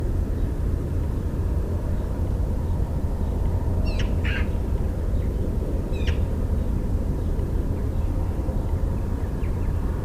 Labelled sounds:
Eurasian Magpie (Pica pica)
- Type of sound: call
- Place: 's-Gravenzande, Westland, Zuid-Holland, Netherlands
- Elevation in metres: 0
- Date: 2021-06-14 06:07